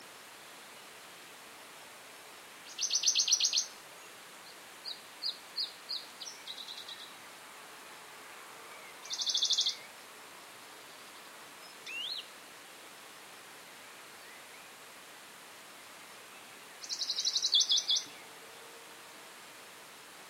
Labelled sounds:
Western Bonelli's Warbler (Phylloscopus bonelli)
- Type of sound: song
- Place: Torre del Bierzo, Castilla y Leon, Spain
- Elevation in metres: 838
- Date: 2009-06-12 16:00